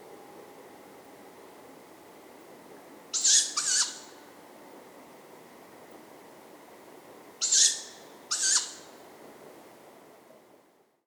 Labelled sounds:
Tawny Owl (Strix aluco)
- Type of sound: begging call